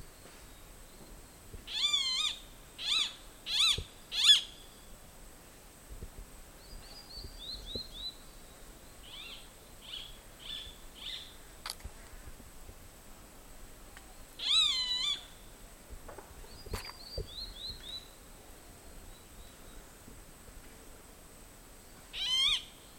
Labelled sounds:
Roadside Hawk (Rupornis magnirostris)
- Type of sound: call